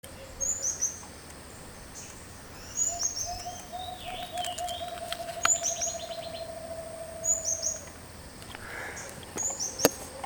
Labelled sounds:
White-eared Brown Dove (Phapitreron leucotis)
- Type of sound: song
- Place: Puerto Galera, Oriental Mindoro, MIMAROPA, Philippines
- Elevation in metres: 40
- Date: 2016-10-25 07:30